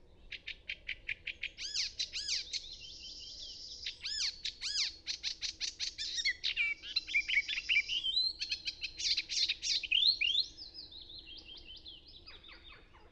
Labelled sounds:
Icterine Warbler (Hippolais icterina)